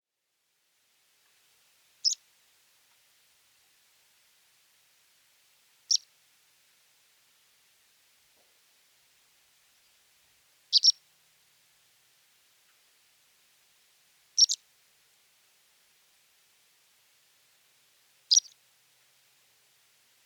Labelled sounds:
Horned Lark (Eremophila alpestris)
- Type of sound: call
- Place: Pawnee National Grasslands, Weld County, Colorado, United States
- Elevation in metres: 1600
- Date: 2017-03-13 12:45
- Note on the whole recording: Two birds sitting on fence posts calling